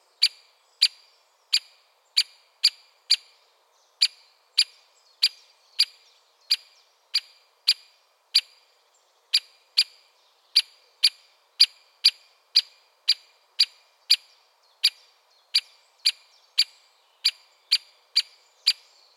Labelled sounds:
Great Spotted Woodpecker (Dendrocopos major)
- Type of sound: call